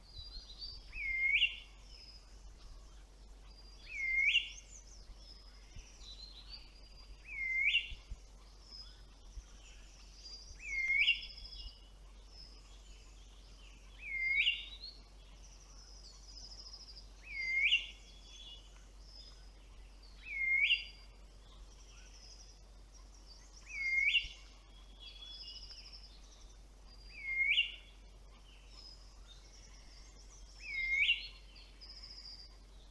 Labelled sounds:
Chestnut-crowned Laughingthrush (Trochalopteron erythrocephalum)
- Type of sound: call